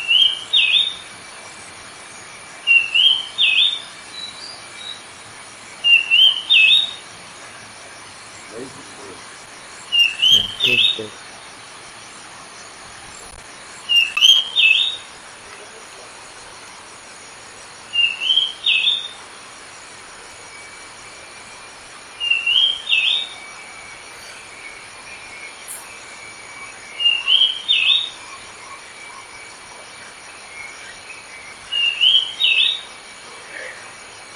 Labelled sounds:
White-chested Babbler (Pellorneum rostratum)